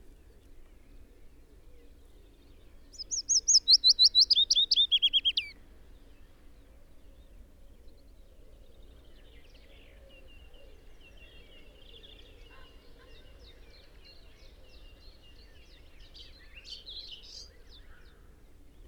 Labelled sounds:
Willow Warbler (Phylloscopus trochilus)
- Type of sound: song
- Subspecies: trochilus
- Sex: male
- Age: adult
- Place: Ryedale District, (near Weaverthorpe), North Yorkshire, England, United Kingdom
- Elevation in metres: 100
- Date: 2020-04-30 07:04